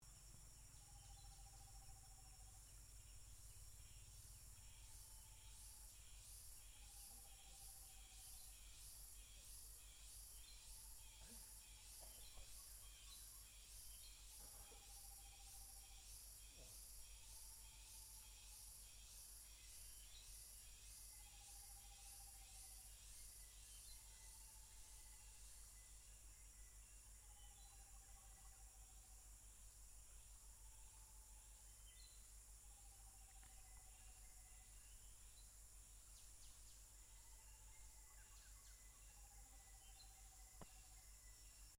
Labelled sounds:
Chestnut-winged Babbler (Cyanoderma erythropterum)
- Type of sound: song
- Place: Tabin Wildlife Preserve, Lahad Datu, Sabah, Malaysia
- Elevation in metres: 280
- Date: 2014-04-23 07:30
- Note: The recording was not modified at all. It was around the grounds of the Tabin Wildlife Resort, a primarily forested area with openings for buildings and small roads, and gardens. I'm especially interested in the soft low tremulous call repeated a few times , but would appreciate ID's of any other recognizable birds on the recording